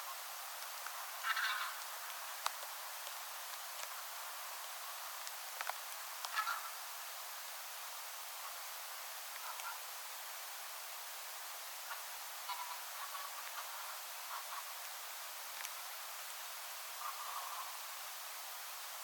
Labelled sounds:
Tundra Bean Goose (Anser serrirostris)
- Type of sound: nocturnal flight call
- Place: Bremerhaven, Bremen, Germany
- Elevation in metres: 10
- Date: 2020-10-06 01:30